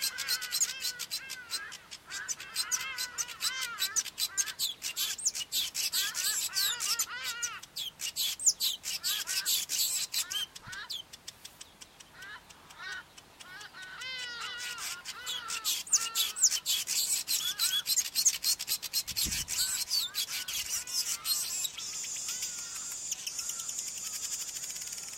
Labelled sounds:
Cape Weaver (Ploceus capensis)
- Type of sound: song